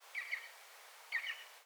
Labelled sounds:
European Green Woodpecker (Picus viridis)
- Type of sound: flight call
- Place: Underhill Farm, Peak National Park, Staffordshire, England, United Kingdom
- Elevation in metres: 340
- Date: 2018-10-26 06:30
- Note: Flight Call at dawn